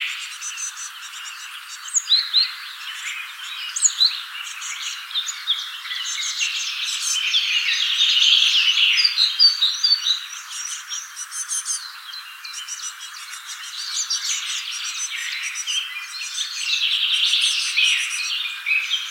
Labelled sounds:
Great Tit (Parus major)
- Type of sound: call
- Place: Siebentischwald, Augsburg, Bavarian Swabia, Bavaria, Germany
- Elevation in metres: 500
- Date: 2014-06-02 09:00
- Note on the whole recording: - juvenile-call and call-adult --- In open-mixed forest -- sound was trapped